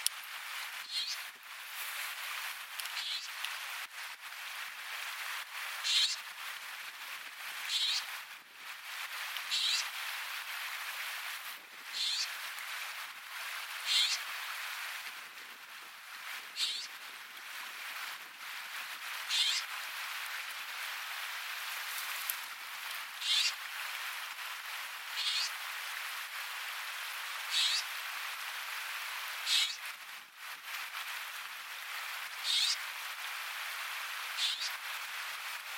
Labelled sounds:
Woodhouse's Scrub Jay (Aphelocoma woodhouseii)
- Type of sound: call